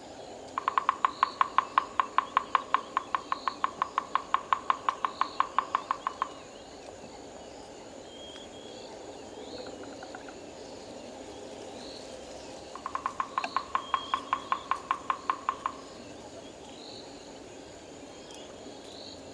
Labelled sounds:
Bearded Woodpecker (Chloropicus namaquus)
- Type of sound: drumming